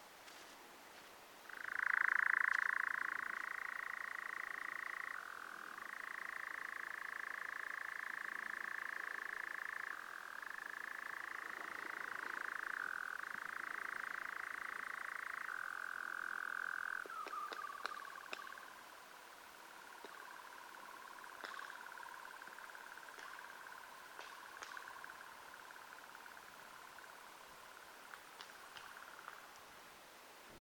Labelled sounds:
European Nightjar (Caprimulgus europaeus)